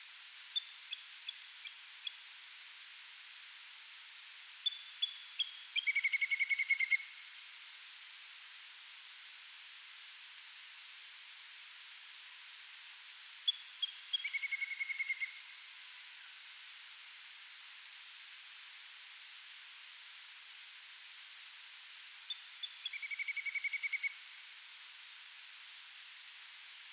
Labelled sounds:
Little Grebe (Tachybaptus ruficollis)
- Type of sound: nocturnal flight call
- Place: Raizeux, Yvelines, Île-de-France, France
- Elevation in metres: 130
- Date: 2021-04-12 01:00